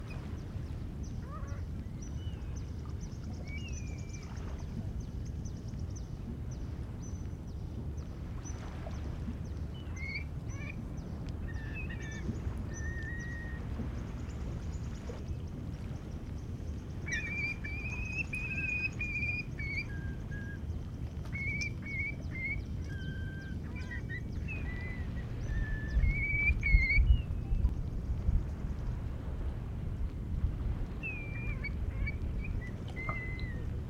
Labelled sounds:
Eurasian Whimbrel (Numenius phaeopus)
- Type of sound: song
- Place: Pulau Ubin, Singapore
- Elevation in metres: 0
- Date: 2022-04-09 10:24